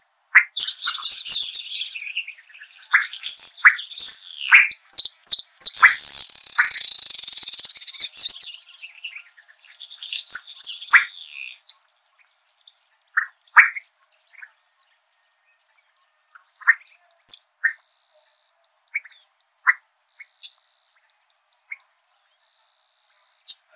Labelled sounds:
Eastern Golden Weaver (Ploceus subaureus)
- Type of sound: call
- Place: uMhlathuze Municipality (near Richards Bay), (South) Uthungulu DC, KwaZulu-Natal, South Africa
- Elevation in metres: 30
- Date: 2018-11-09 10:30